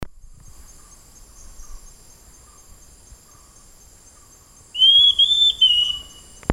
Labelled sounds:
Spot-necked Babbler (Stachyris strialata)
- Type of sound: song
- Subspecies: umbrosa
- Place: Beutong, Kabupaten Nagan Raya, Aceh, Indonesia
- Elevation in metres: 1400
- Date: 2019-12-05 09:00